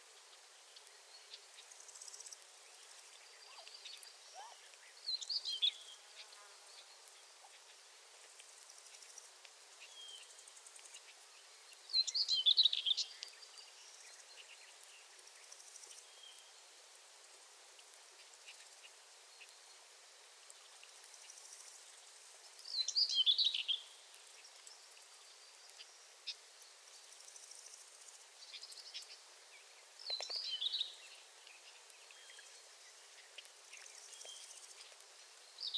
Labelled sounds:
Common Whitethroat (Curruca communis)
- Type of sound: song